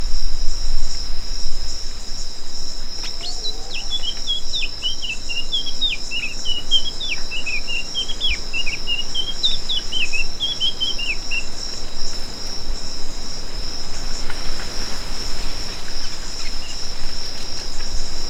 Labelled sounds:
Large-billed Gerygone (Gerygone magnirostris)
- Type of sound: song
- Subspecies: rosseliana
- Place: mid north coast, Sudest Island, Milne Bay Province, Papua New Guinea
- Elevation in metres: 500
- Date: 2019-09-30 06:00
- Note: Good forest on ridge. Bird calling intermittently when foraging in upper understory and lower canopy (canopy was pretty low)